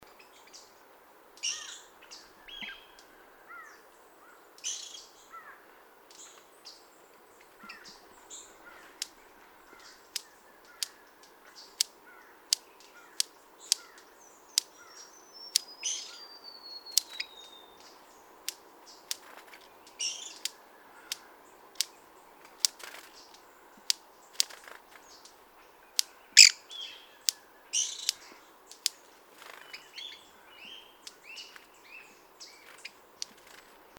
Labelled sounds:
Serra do Mar Tyrannulet (Phylloscartes difficilis)
- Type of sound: call
- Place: Itatiaia National Park. Agulhas Negras road, Brazil
- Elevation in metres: 2100
- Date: 2004-07-04 07:10